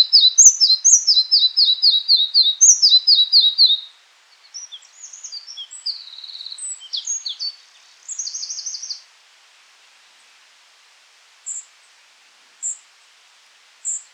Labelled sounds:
Red-breasted Flycatcher (Ficedula parva)
- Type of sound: song